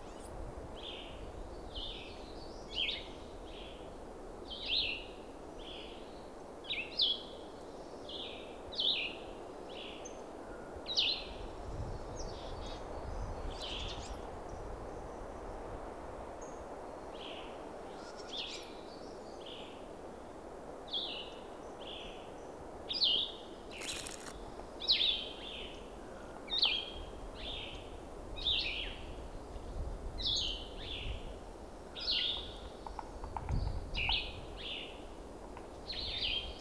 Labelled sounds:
Cassin's Vireo (Vireo cassinii)
- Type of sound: song